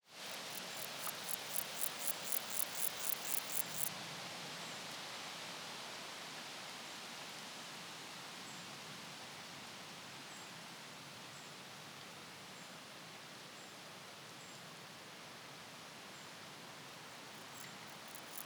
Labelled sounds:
Meadow Grasshopper (Pseudochorthippus parallelus)
- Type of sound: calling song
- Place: L'âne qui vole (near Cordes-sur-Ciel), Tarn, Occitanie, France
- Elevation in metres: 180
- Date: 2023-08-30 17:40
- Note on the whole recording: High-pass filtered. d100 + so.2 (em258)